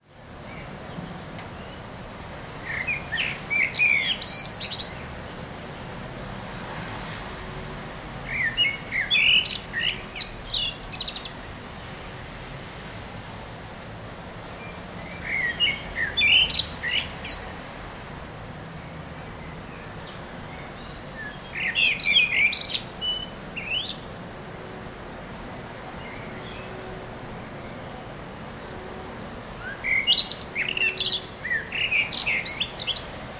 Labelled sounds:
Common Blackbird (Turdus merula)
- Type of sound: song
- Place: Innsbruck, Austria
- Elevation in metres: 600
- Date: 2012-06-13 19:00
- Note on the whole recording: Imitation of the call of a great tit at the end of the first phrase?